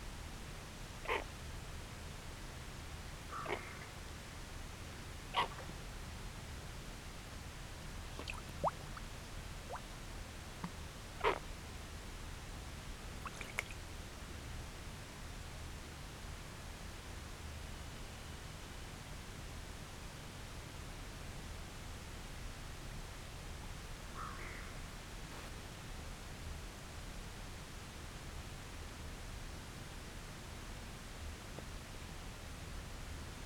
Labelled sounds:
Hoary-headed Grebe (Poliocephalus poliocephalus)
- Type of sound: call